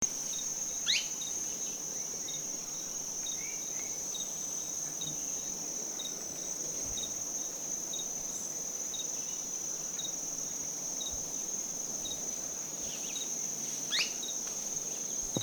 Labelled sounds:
Stripe-necked Tody-Tyrant (Hemitriccus striaticollis)
- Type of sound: call
- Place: Entre Rios, Bahia, Brazil
- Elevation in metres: 170
- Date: 2014-03-27 06:00
- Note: FCF0795 - Fonoteca Casa da Floresta